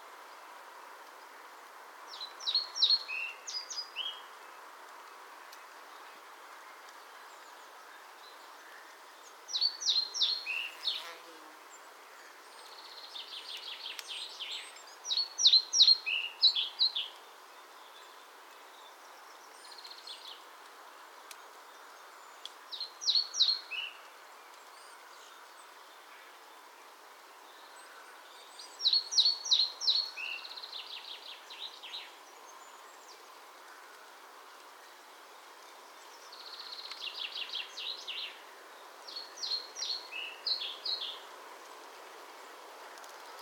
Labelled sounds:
European Pied Flycatcher (Ficedula hypoleuca)
- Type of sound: song